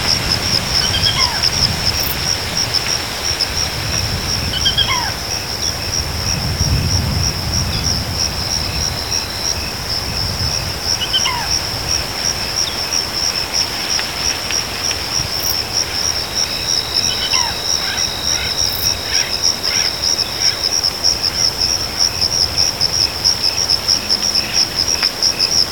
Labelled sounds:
Black Rail (Laterallus jamaicensis)
- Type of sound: call
- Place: Bidwell Park, Chico, California, United States
- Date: 2010-07-15 20:58
- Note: crikets and wind in the aspen tress partially obscure this distantly calling Rail